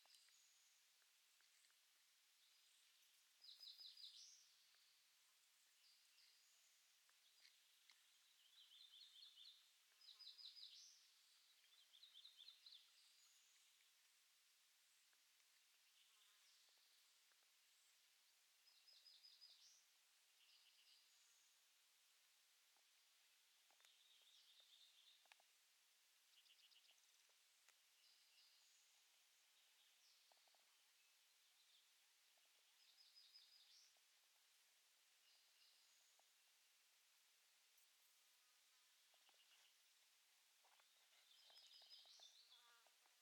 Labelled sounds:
Yellow-eyed Junco (Junco phaeonotus)
- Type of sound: song